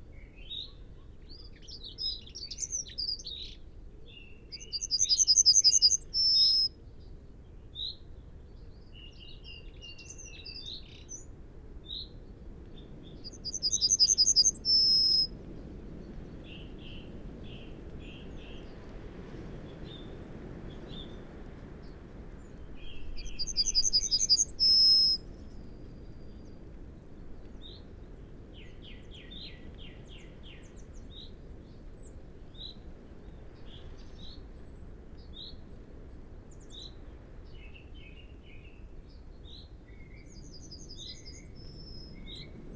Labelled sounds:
Yellowhammer (Emberiza citrinella)
- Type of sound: song